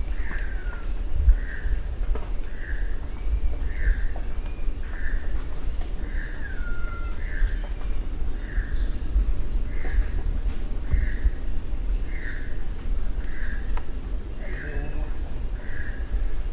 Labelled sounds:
Choco Toucan (Ramphastos brevis)
- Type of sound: song